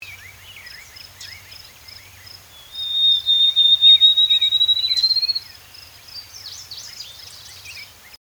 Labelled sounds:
Field Sparrow (Spizella pusilla)
- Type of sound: song
- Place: Tama (near Burlington), Des Moines, Iowa, United States
- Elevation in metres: 220
- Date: 2018-07-17 08:00